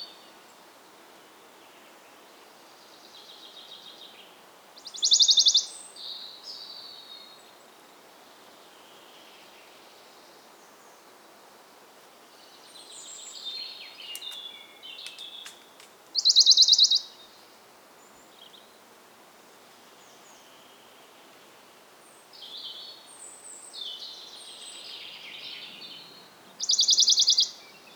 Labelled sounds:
Western Bonelli's Warbler (Phylloscopus bonelli)
- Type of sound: song